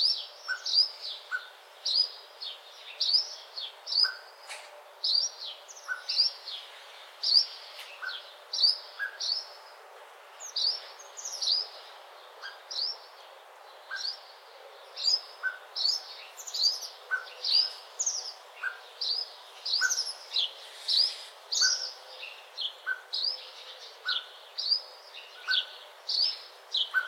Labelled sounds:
House Sparrow (Passer domesticus)
- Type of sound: call